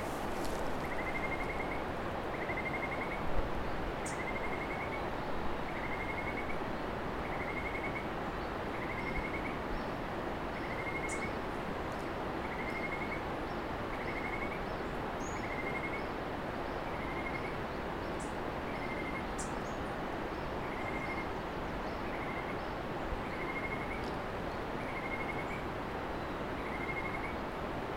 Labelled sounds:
Spillmann's Tapaculo (Scytalopus spillmanni)
- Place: Villamaría, Caldas, Colombia
- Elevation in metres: 1900
- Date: 2022-11-22 09:30